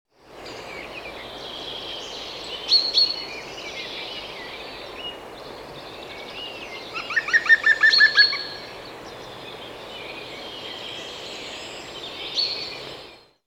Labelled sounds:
European Green Woodpecker (Picus viridis)
- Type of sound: call
- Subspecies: viridis
- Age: adult
- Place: Loch Albhaidh, Strath Spè, Na Gaidhealtachd, Scotland, United Kingdom
- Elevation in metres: 200
- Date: 2021-03-18 09:36